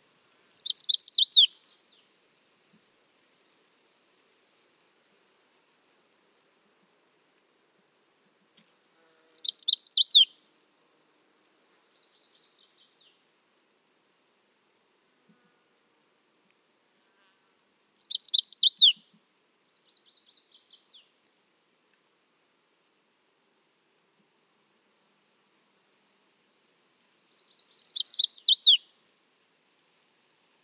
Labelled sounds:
Magnolia Warbler (Setophaga magnolia)
- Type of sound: song